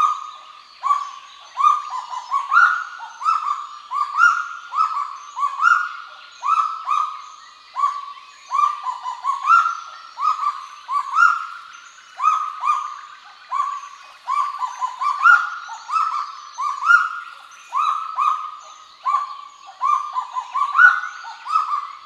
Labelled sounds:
Kagu (Rhynochetos jubatus)
- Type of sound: song